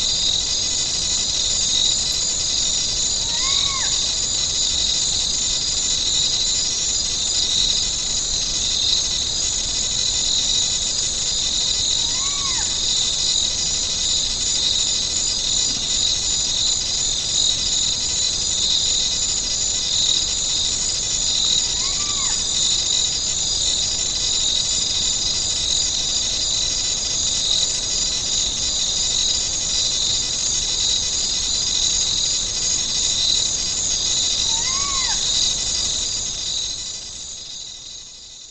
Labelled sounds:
Black-and-white Owl (Strix nigrolineata)
- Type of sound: song